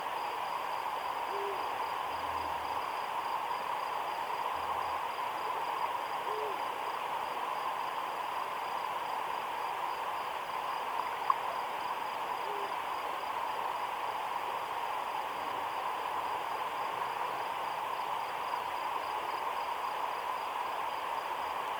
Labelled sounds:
Eurasian Eagle-Owl (Bubo bubo)
- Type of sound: song
- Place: Monte do Roncanito, Mourão, Évora, Portugal
- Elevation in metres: 150
- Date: 2018-09-01 05:00